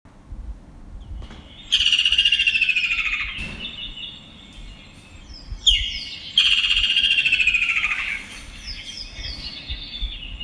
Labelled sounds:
Woodland Kingfisher (Halcyon senegalensis)
- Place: Port-Gentil, Bendje, Ogooue-Maritime, Gabon
- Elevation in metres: 10
- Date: 2022-09-06 20:41
- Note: Recorded using the ChirpOMatic app on an iPhone